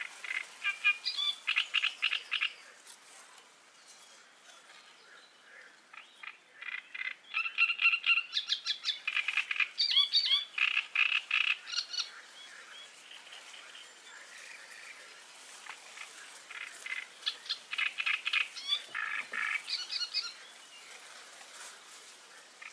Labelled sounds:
Great Reed Warbler (Acrocephalus arundinaceus)
- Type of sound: song